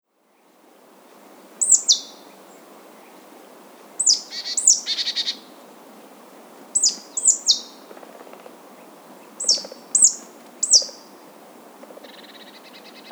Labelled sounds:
Marsh Tit (Poecile palustris)
- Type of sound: call
- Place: Naturpark Stromberg-Heuchelberg, Baden-Württemberg, Germany
- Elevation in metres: 280
- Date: 2014-12-08
- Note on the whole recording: Mixed forest, afternoon